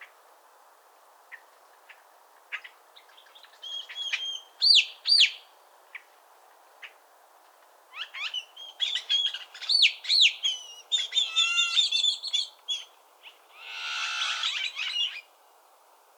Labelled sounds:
Great-tailed Grackle (Quiscalus mexicanus)